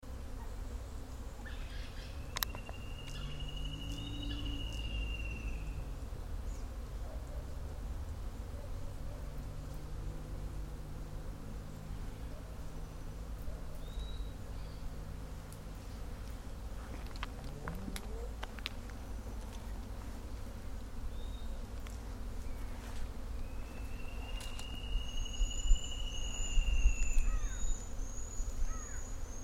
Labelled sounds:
Spot-backed Antshrike (Hypoedaleus guttatus)
- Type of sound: song
- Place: Tapiratiba, São Paulo, Brazil
- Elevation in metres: 900
- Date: 2014-02-27 07:00